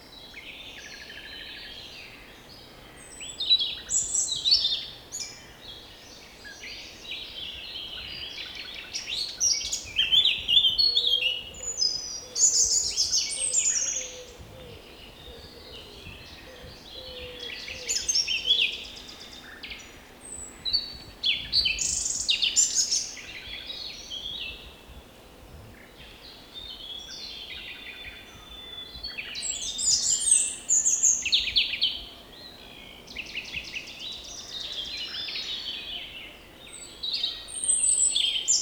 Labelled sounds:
Eurasian Blackcap (Sylvia atricapilla)